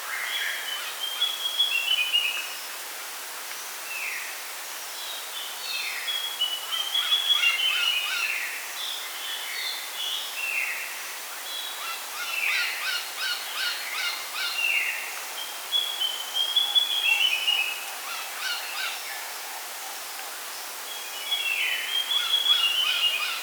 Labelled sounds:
Sharpe's Akalat (Sheppardia sharpei)
- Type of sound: song
- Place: Dibililo camp, Mafwemiro forest, Mpwapwa, Dodoma Region, Tanzania
- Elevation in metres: 1972
- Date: 2019-06-09 06:26